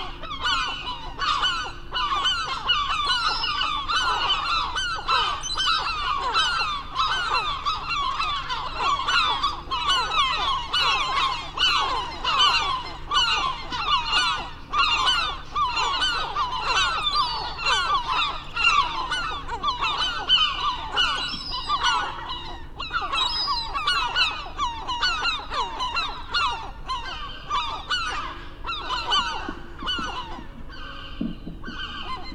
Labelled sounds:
European Herring Gull (Larus argentatus)
- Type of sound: call